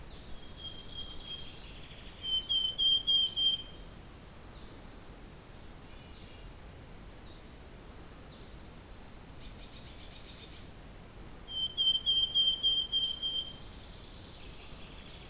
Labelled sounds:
Willow Tit (Poecile montanus)
- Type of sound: call, song
- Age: adult
- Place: Miskolc, Miskolci, Borsod-Abaúj-Zemplén, Hungary
- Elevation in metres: 800
- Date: 2023-04-08 10:20
- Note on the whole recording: Mixed coniferous and temperate deciduous forest. At least four birds present and at least two were singing. No exact coordinates